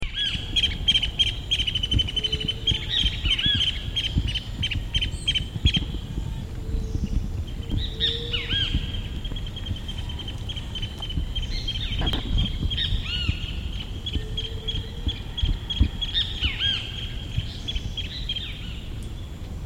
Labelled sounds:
Pearl Kite (Gampsonyx swainsonii)
- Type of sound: call
- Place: El Chiru, Cocle Province, Panama
- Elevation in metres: 50
- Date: 2007-08-27 10:00